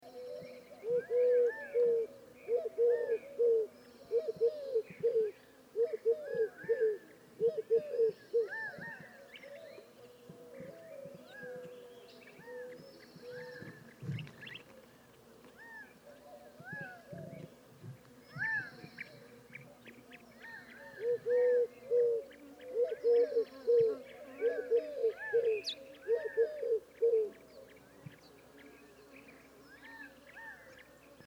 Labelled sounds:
Eurasian Collared Dove (Streptopelia decaocto)
- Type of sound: song
- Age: adult
- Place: Portal, Arizona, United States
- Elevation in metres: 1400
- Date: 2020-05-11
- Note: two songs from a utility wire before it took off; introduced